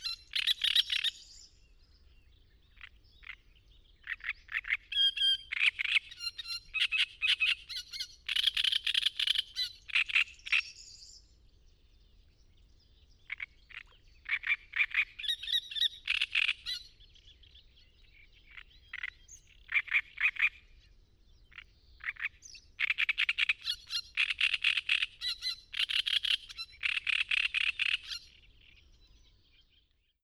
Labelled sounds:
Great Reed Warbler (Acrocephalus arundinaceus)
- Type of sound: song